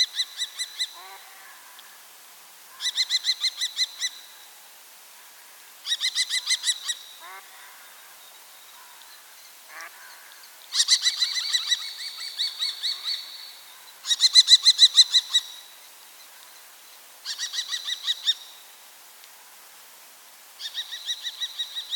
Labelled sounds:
Common Kestrel (Falco tinnunculus)
- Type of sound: call